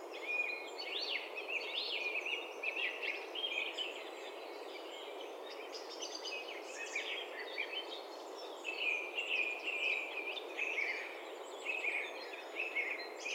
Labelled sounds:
Song Thrush (Turdus philomelos)
- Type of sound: song